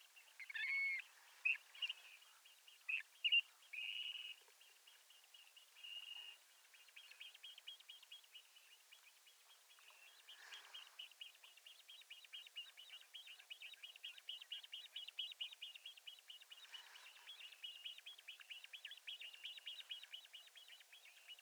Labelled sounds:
Clark's Grebe (Aechmophorus clarkii)
- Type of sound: call